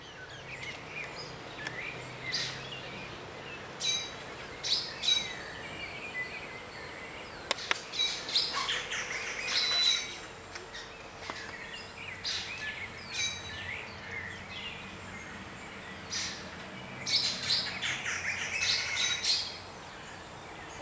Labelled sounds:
Black-headed Saltator (Saltator atriceps)
- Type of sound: song
- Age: adult
- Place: San Antonio de Oriente, San Antonio de Oriente, Francisco Morazán Department, Honduras
- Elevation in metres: 800
- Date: 2023-05-31 08:51
- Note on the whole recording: At least 2 Black-headed Saltators singing all day long and are always in the area. There is a nest at the moment with 2-3 chicks in a mandarin tree very close to where the birds are singing